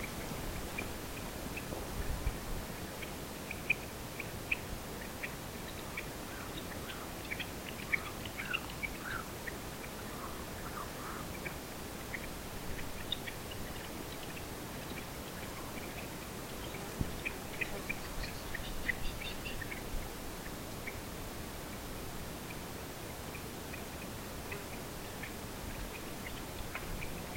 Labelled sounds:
Rock Partridge (Alectoris graeca)
- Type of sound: call
- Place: Trpejca, National Park Galichica, Macedonia
- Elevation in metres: 1800
- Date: 2017-07-19 08:30
- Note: small group of birds on the meadow in the mountain